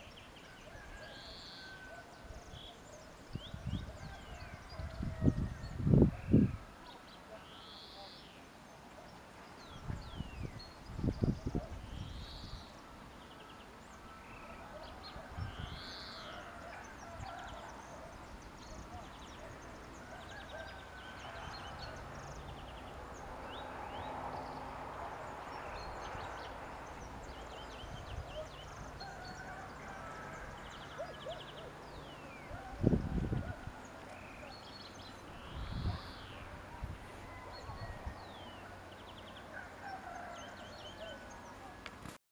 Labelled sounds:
European Greenfinch (Chloris chloris)